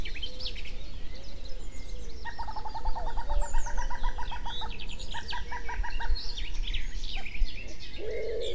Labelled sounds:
Common Cuckoo (Cuculus canorus)
- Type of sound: call, song
- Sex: male, uncertain
- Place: Bishops Wood, near Chipnall, Shropshire/Staffordshire, England, United Kingdom
- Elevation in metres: 140
- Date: 2022-06-08 07:00
- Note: Unusual song/call variant from a perched cuckoo (sex unknown - male in vicinity)